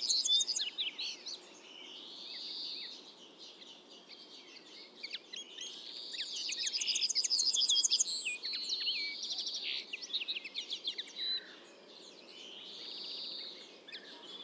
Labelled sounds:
Common Linnet (Linaria cannabina)
- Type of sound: song